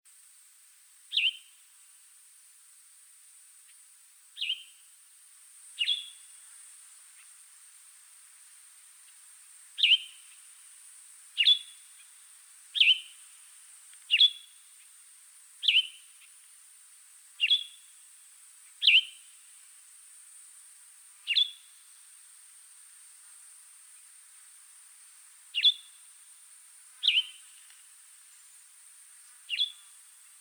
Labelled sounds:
Grey Vireo (Vireo vicinior)
- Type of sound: song
- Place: Los Manzanos, Sierra San Pedro Martir, Baja California, Mexico
- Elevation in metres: 1500
- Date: 2001-06-14 16:00
- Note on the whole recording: 4th recording of this individual